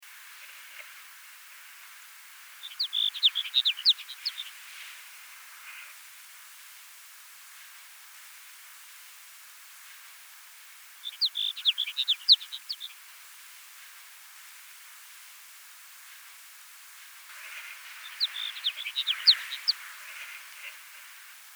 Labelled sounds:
Sagebrush Sparrow (Artemisiospiza nevadensis)
- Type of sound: song
- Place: Quilomene Wildlife Area, Kittitas Co., WA, United States
- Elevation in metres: 650
- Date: 2015-06-18 19:05